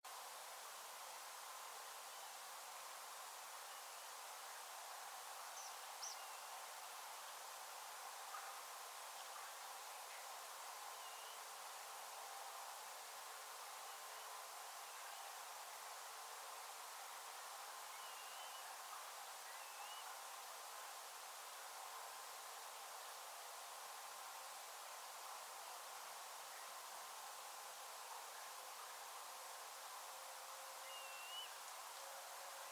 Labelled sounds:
Grey Plover (Pluvialis squatarola)
- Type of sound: nocturnal flight call
- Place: Saint-Avertin, Indre-et-Loire, Centre-Val de Loire, France
- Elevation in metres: 80
- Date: 2021-08-28 04:50